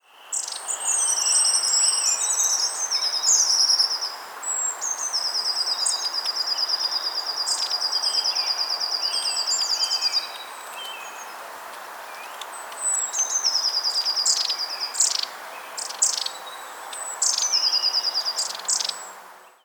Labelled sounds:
Eurasian Blue Tit (Cyanistes caeruleus)
- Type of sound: alarm call, song
- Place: Tychy, Tychy, śląskie, Poland
- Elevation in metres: 260
- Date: 2019-03-07 17:30
- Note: I saw two Long-tailed Tits and one can hear their voices, but there is complete mess in the spectrogram :) What is that trill lasting over 5 seconds? Song of Blue Tit or a voice of Long- tailed Tit? Mixed forest, high pass filter 2000 Hz. ZOOM H1